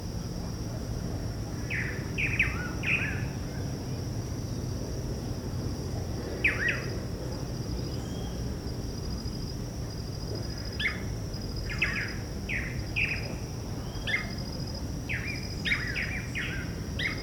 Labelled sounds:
Blue Manakin (Chiroxiphia caudata)
- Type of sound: song, autos
- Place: Parque Provincial Araucaria, San Pedro, Misiones, Argentina
- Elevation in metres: 550
- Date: 2019-04-04 08:30